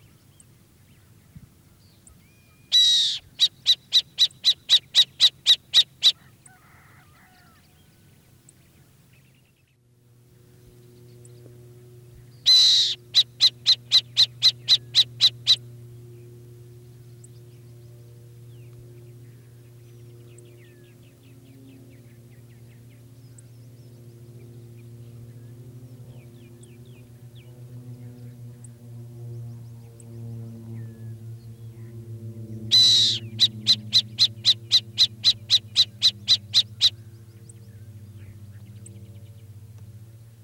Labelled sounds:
Burrowing Owl (Athene cunicularia)
- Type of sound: call